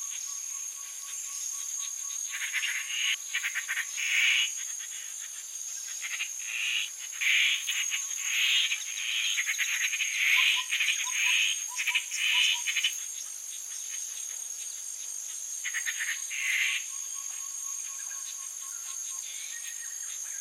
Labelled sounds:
Fluffy-backed Tit-Babbler (Macronus ptilosus)